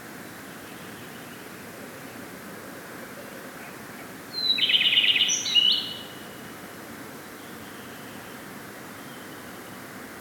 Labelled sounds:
Common Redstart (Phoenicurus phoenicurus)
- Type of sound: song